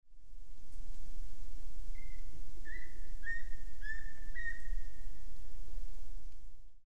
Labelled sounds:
Eurasian Pygmy Owl (Glaucidium passerinum)
- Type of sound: call
- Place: Akcja Siemianowka Bird Ringing Station (near Siemianowka), Podlaskie Voivodeship, Poland
- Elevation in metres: 150
- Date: 2021-09-26 05:00